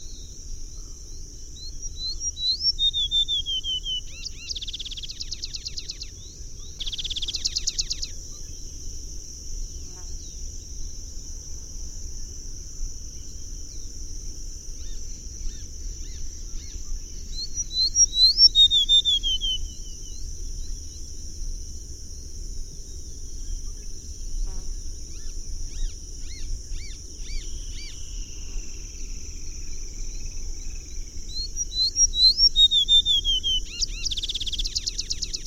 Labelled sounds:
Morelet's Seedeater (Sporophila morelleti)
- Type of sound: song
- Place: Minatitlán, Minatitlán, Veracruz, Mexico
- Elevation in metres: 10
- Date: 2015-07-02 07:00
- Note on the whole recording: wildtronics. The last strophe is absolutly terrific for a seedeater